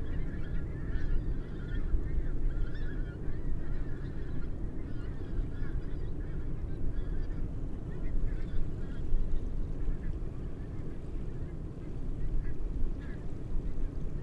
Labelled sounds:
Pink-footed Goose (Anser brachyrhynchus)